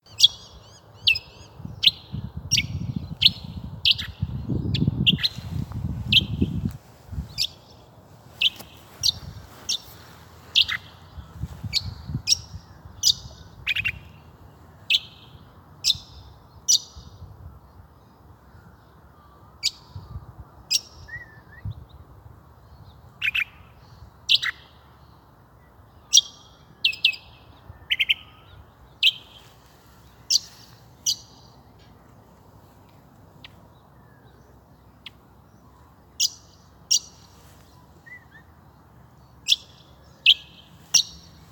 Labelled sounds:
Brown Honeyeater (Lichmera indistincta)
- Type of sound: dawn song
- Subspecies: ocularis
- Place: Bundaberg Central, Bundaberg Regional, Queensland, Australia
- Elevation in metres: 10
- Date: 2020-09-28 05:23